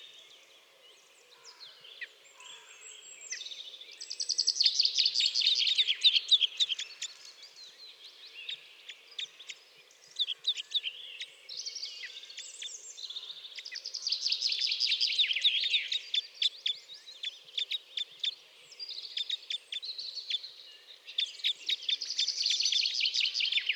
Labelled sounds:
Red Crossbill (Loxia curvirostra)